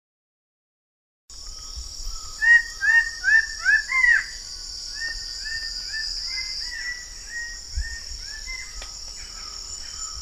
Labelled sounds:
Mouse-colored Antshrike (Thamnophilus murinus)
- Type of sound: song
- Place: Montagne de Fer - Mana, French Guiana
- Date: 2005-05-02 08:00